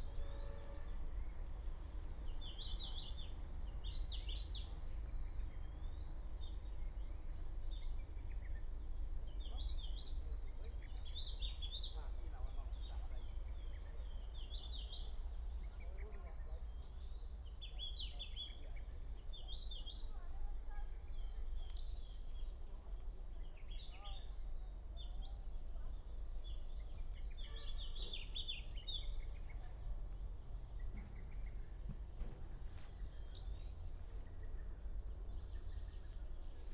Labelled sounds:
Bianchi's Warbler (Phylloscopus valentini)
- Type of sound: song